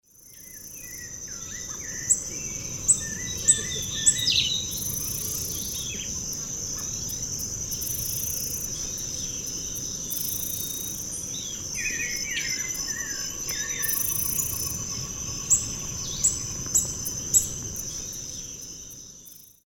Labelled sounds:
Yellow-olive Flatbill (Tolmomyias sulphurescens)
- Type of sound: song
- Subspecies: aequatorialis
- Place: Guayas: La Rinconada, Ecuador
- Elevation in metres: 170